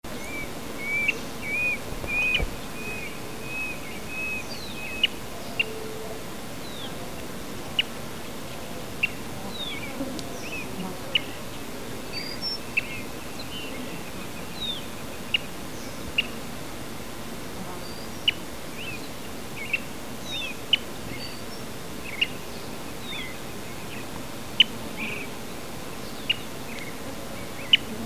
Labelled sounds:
Pearly-vented Tody-Tyrant (Hemitriccus margaritaceiventer)
- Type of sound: call
- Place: Santiago del Estero: Caña Seca, 12 km N Destacamento Aybal, PN Copo, Argentina
- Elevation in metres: 160
- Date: 2021-11-12 19:12